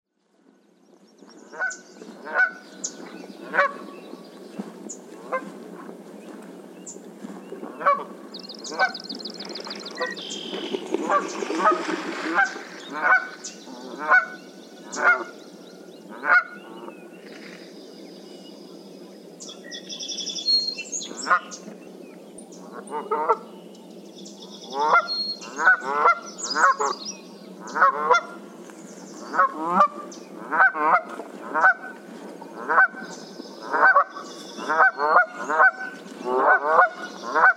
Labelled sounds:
Canada Goose (Branta canadensis)
- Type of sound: alarm call, call
- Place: Réserve nationale de faune du lac Saint-François, Le Haut-Saint-Laurent, Québec, Canada
- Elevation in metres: 50
- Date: 2014-05-19 07:35
- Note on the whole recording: Two adults swimming away with four fledlings. Two more adults nearby. Habitat: marsh